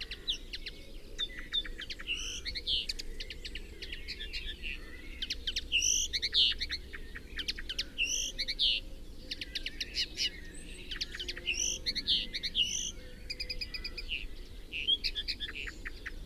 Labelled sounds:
Common Linnet (Linaria cannabina)